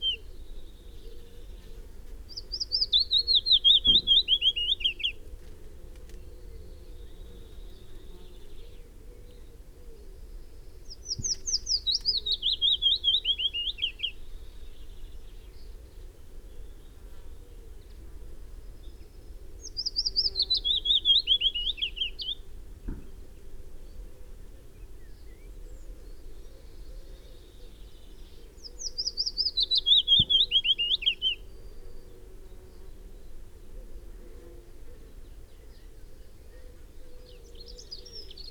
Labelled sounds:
Willow Warbler (Phylloscopus trochilus)
- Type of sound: song
- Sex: male
- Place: Ryedale District (near Helperthorpe), North Yorkshire, England, United Kingdom
- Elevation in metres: 80
- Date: 2011-07-03 07:46